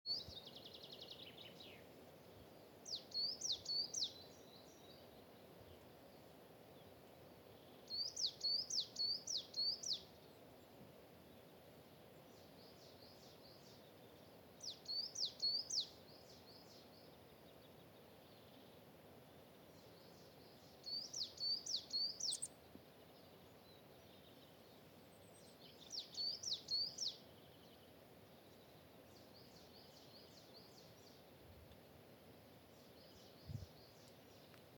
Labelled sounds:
Coal Tit (Periparus ater)
- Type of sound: duet, song
- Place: Casali del Manco, Province of Cosenza, Calabria, Italy
- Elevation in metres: 1400
- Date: 2023-03-29 14:27